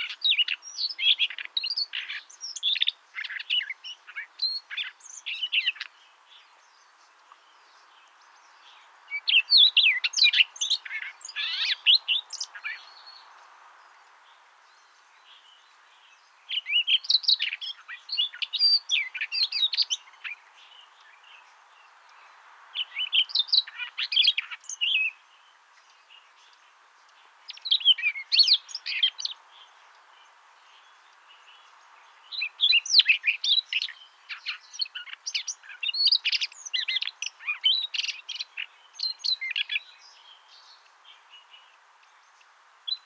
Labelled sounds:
Siberian Rubythroat (Calliope calliope)
- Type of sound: subsong